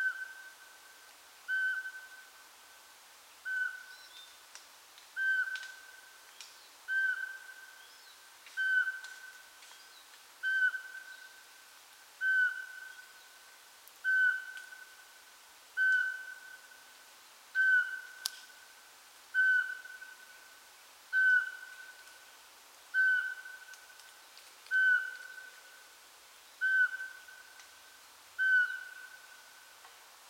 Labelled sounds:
Eurasian Pygmy Owl (Glaucidium passerinum)
- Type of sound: song